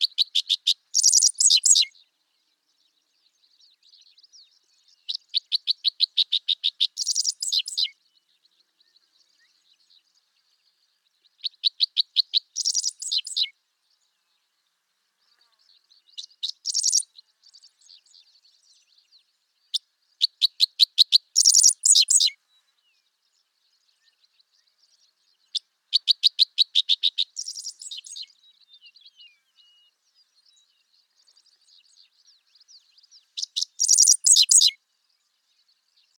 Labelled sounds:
Dickcissel (Spiza americana)
- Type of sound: song